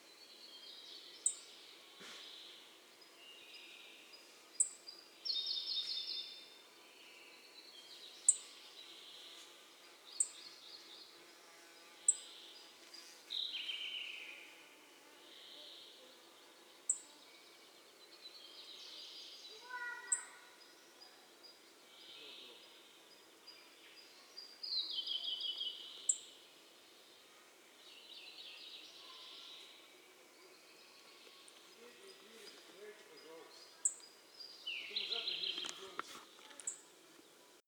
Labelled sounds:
Black-faced Bunting (Emberiza spodocephala)